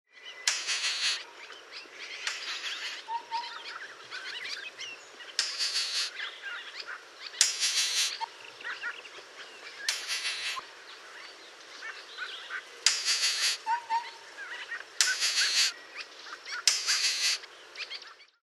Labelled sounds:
Southern Boubou (Laniarius ferrugineus)
- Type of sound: call, song
- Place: Kurisa Moya, Tzaneen, Limpopo, South Africa
- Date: 2013-02-06 07:00